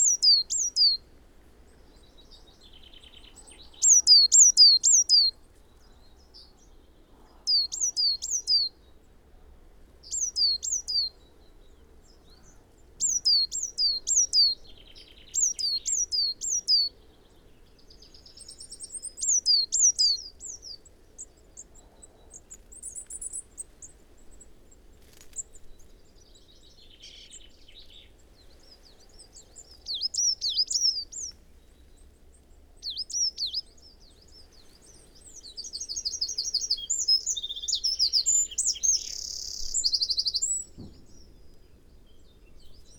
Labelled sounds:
Coal Tit (Periparus ater)